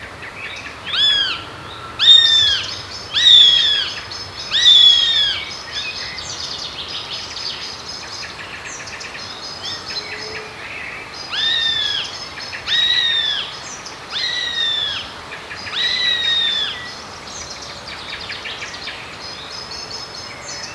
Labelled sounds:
Northern Goshawk (Accipiter gentilis)
- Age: juvenile
- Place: Berlin, Germany
- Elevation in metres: 40
- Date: 2018-06-19 16:55
- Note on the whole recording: Started observation at 16:07, goshawk nest on a spruce. Adult flew over at 16:15. One chick came out of the nest at 16:20. Almost fully fledged, but apparently not capable of flying. Chick jumped into the canopy above the nest. A second chick was already in the canopy. The two chicks perched together. The third chick was on the ground, perched on a tombstone. A male blackbird was mobbing it incessantly from about a meter distance. The chick on the ground called repeatedly. Exact location obscured to protect the nest. Directional microphone, 100 Hz low-cut filter